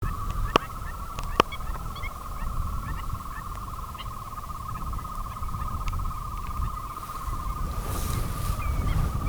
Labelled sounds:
Black-winged Stilt (Himantopus himantopus)
- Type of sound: flight call
- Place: Aral District, Kyzylorda Province, Kazakhstan
- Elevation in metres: 60
- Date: 2014-04-29 20:00